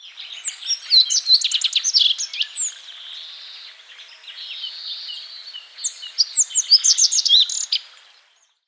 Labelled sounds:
Rock Bunting (Emberiza cia)
- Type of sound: song
- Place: Serranía de Ronda (near Ronda), Málaga, Andalucía, Spain
- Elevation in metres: 1300
- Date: 2016-03-24 09:00